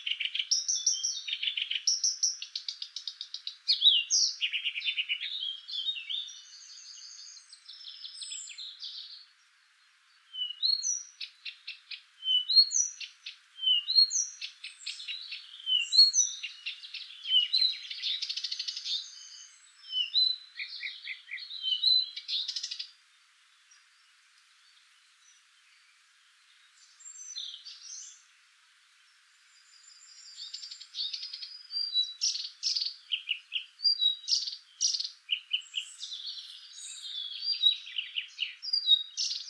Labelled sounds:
Blyth's Reed Warbler (Acrocephalus dumetorum)
- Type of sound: song